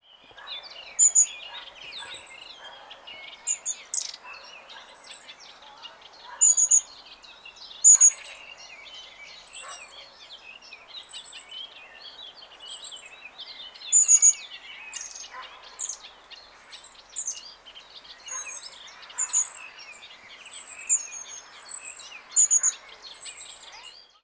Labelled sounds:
Long-tailed Tit (Aegithalos caudatus)
- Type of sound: call
- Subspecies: europaeus
- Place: Hoge Wal Ertvelde, Oost-Vlaanderen, Vlaams Gewest, Belgium
- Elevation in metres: 10
- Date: 2022-05-09 11:45